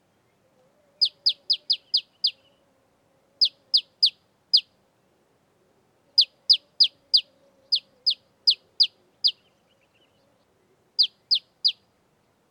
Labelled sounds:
Malachite Sunbird (Nectarinia famosa)
- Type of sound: song